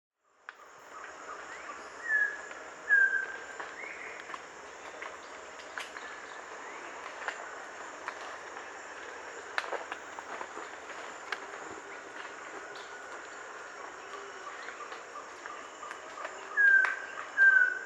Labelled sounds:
Black-throated Trogon (Trogon rufus)